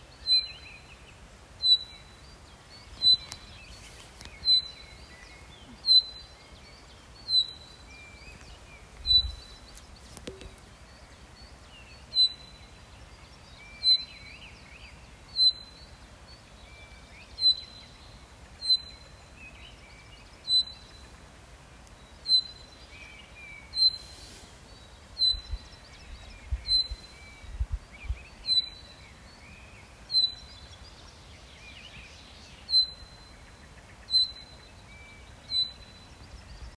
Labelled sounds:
Common Chaffinch (Fringilla coelebs)
- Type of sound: call